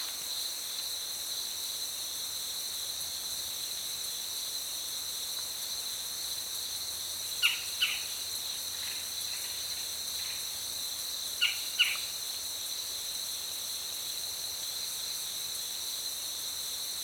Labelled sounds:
Red-bellied Woodpecker (Melanerpes carolinus)
- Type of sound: call
- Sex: male
- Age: adult
- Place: Adams Landing, Clarendon County, South Carolina, United States
- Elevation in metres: 20
- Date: 2021-10-12 9:30
- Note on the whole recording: Calls from single individual at Bluff Unit of Santee NWR